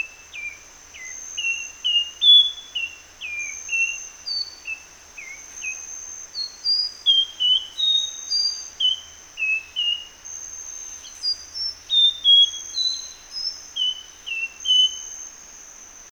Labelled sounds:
Northern Nightingale-Wren (Microcerculus philomela)
- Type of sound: song